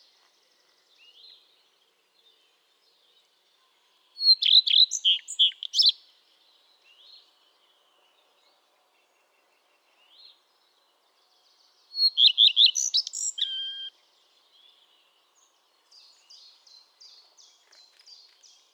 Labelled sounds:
Common Redstart (Phoenicurus phoenicurus)
- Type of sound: song